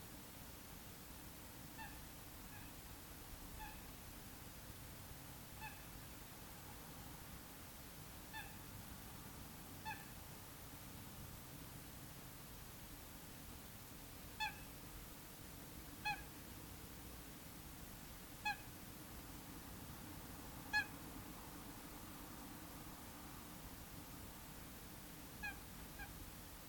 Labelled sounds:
Eurasian Coot (Fulica atra)
- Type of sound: nocturnal flight call
- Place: Great Britain (near Dunfermline), Fife, Scotland, United Kingdom
- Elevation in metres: 80
- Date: 2020-05-19 22:41